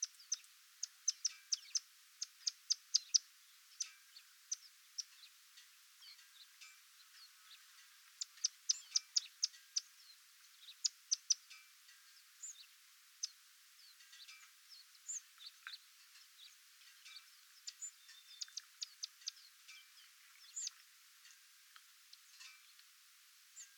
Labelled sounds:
Verdin (Auriparus flaviceps)
- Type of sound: call